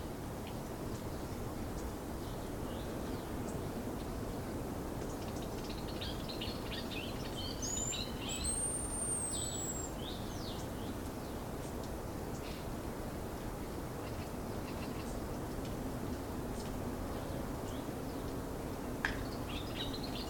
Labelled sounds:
Barred Fruiteater (Pipreola arcuata)